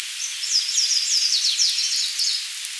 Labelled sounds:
Greenish Warbler (Phylloscopus trochiloides)
- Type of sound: song
- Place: Hrubý Jeseník, Moravskoslezský kraj, Czech Republic
- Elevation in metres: 1300
- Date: 2022-06-18 15:00
- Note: probably the same individual as in the recordings XC758031 and XC758032